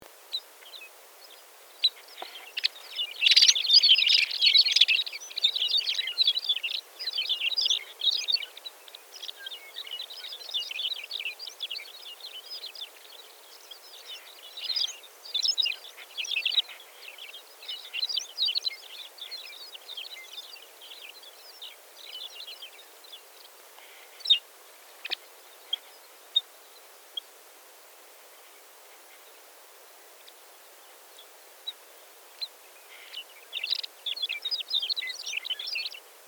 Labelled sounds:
Thick-billed Longspur (Rhynchophanes mccownii)
- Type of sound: call, flight song, flight songs
- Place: Pawnee National Grassland, Colorado, United States
- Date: 2008-04-14 08:00